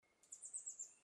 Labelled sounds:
Tyrian Metaltail (Metallura tyrianthina)
- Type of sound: call
- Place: Lago de Tota ( Boyaca), Colombia
- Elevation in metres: 3015
- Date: 2015-02-19 08:00